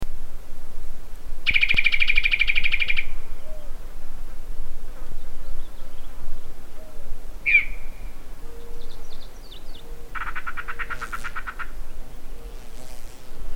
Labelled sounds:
Yellow-breasted Chat (Icteria virens)
- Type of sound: song
- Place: Cottonwood Canyon, Las Animas County, Colorado, United States
- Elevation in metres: 1500
- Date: 2013-05-26 10:30
- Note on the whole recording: Very repetitious song. Signal amplified several dB. Habitat is semi-arid grassland and canyon riparian